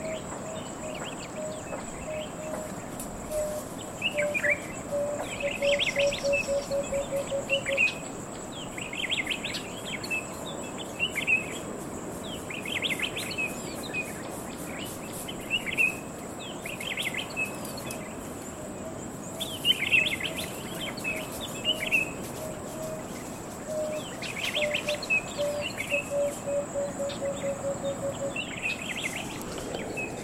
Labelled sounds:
Emerald-spotted Wood Dove (Turtur chalcospilos)
- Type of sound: song
- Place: Sandarusi House, Tiwi, Kwale, South Coast, Kenya
- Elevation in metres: 10
- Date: 2012-10-25 15:30